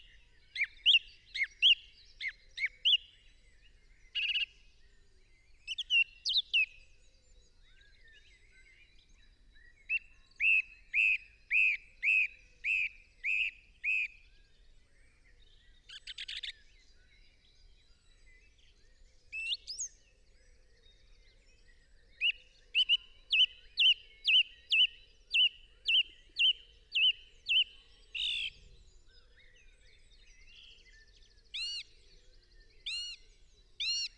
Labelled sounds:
Song Thrush (Turdus philomelos)
- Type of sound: song